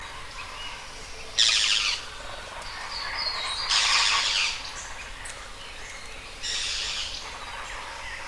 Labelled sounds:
Boat-billed Flycatcher (Megarynchus pitangua)
- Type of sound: call
- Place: La Maria, Colima, Mexico
- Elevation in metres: 1200
- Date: 2002-03-27 10:00
- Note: ID certainty 100%. (Archiv. tape 142 side B track 33 seq. A)